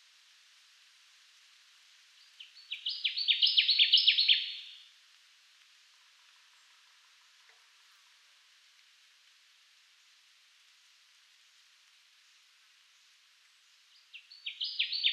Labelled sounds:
Connecticut Warbler (Oporornis agilis)
- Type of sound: song